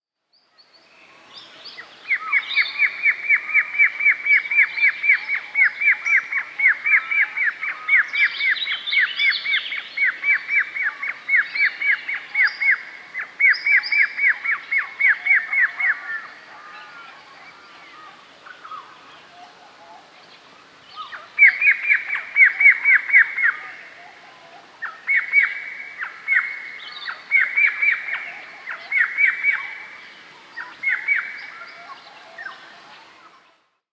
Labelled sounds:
Little Friarbird (Philemon citreogularis)
- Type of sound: call
- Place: Sweetwater Lake, Lakefield NP, Queensland, Australia
- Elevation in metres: 20
- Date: 2018-09-02 07:30